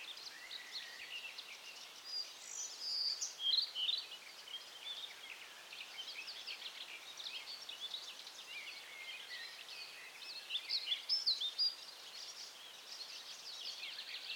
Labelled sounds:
European Pied Flycatcher (Ficedula hypoleuca)